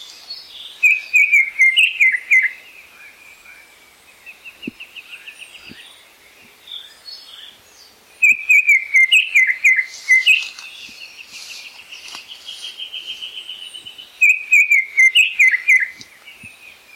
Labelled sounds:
Red-crowned Ant Tanager (Habia rubica)
- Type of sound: song
- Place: Finca Las Palmas, Danlí, Honduras
- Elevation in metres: 900
- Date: 2014-08-14 05:30
- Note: A lonely bird singing on a dry big tree